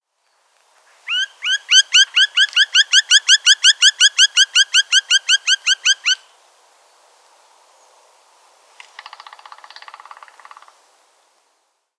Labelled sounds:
Black Woodpecker (Dryocopus martius)
- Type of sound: drumming, song
- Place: Tromsdalen, Verdal, Nord-Trøndelag, Norway
- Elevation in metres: 260
- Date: 2016-02-09 13:00